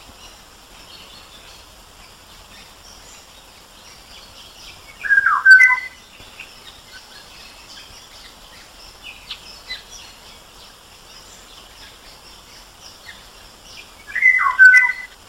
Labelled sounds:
Eurasian Golden Oriole (Oriolus oriolus)
- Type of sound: song